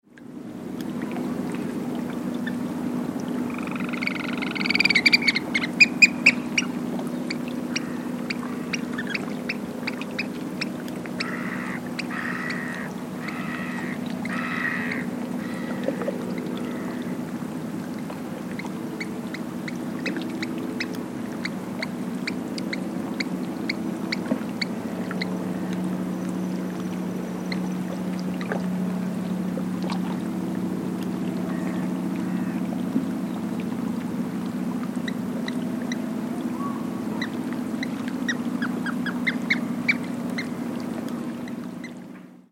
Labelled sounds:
Eurasian Oystercatcher (Haematopus ostralegus)
- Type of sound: call, piping call
- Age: adult
- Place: Enseada de Espiñeiro, Arousa, Pontevedra, Galicia, Spain
- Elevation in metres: 0
- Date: 2020-08-23 10:30